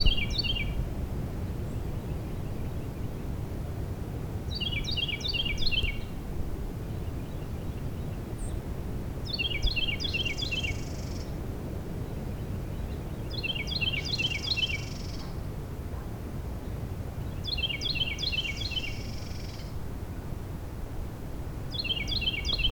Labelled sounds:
Carolina Wren (Thryothorus ludovicianus)
- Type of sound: call, song
- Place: 17th Street Avalon, Cape May County, New Jersey, United States
- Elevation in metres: 0
- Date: 2017-01-19 11:19